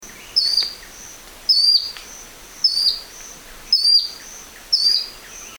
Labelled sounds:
Ochre-lored Flatbill (Tolmomyias flaviventris)
- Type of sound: call, song
- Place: Piso Firme, San Ignacio, José Miguel de Velasco, Departamento de Santa Cruz, Bolivia
- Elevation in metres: 170
- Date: 2019-12-19 08:47